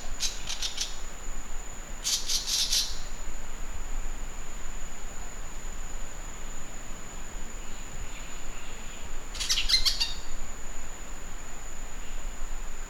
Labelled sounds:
Rarotonga Monarch (Pomarea dimidiata)